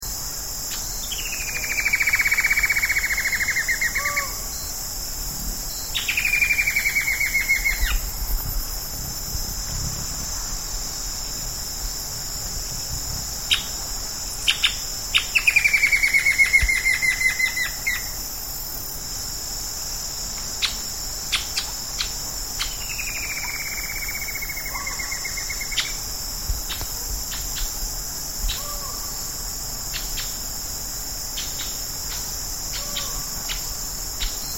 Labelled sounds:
Straight-billed Woodcreeper (Dendroplex picus)
- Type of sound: call, song
- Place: Florida, Noel Kempff Mercado NP, Santa Cruz, Bolivia
- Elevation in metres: 200
- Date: 1993-04-20 18:10